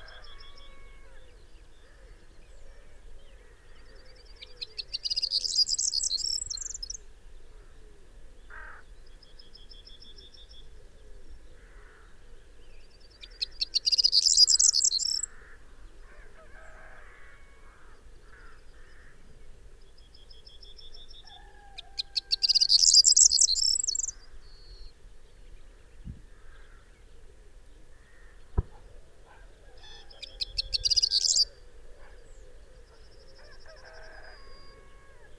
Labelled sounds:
Corn Bunting (Emberiza calandra)
- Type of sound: song